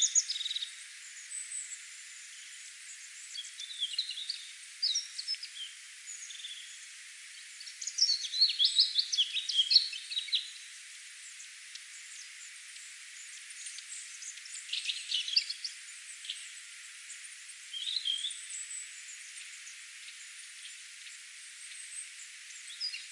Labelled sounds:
European Robin (Erithacus rubecula)
- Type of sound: song